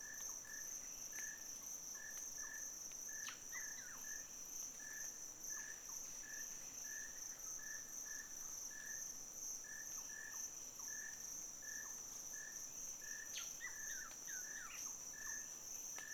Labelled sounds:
Yellow-lored Bristlebill (Bleda notatus)
- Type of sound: song
- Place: Nki National Park near Ikwa bai, Cameroon
- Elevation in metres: 600
- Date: 2024-03-21 10:00